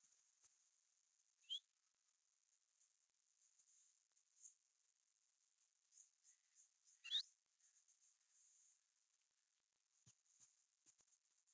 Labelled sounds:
Common Rosefinch (Carpodacus erythrinus)
- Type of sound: call
- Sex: female
- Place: Madhure Kere, Bangalore Rural, Karnataka, India
- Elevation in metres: 850
- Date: 2018-12-15 08:00